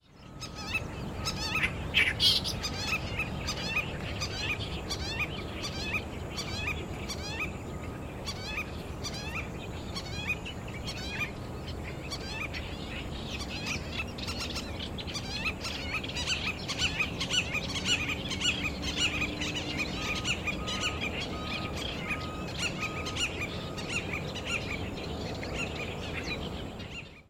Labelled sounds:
White-tailed Lapwing (Vanellus leucurus)
- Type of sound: alarm call, call
- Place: Al Wathba Wetland Reserve, United Arab Emirates
- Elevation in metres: 20
- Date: 2016-04-30 07:30
- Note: Pair flying around observer and giving alarm calls - presumably nesting, or preparing to nest, nearby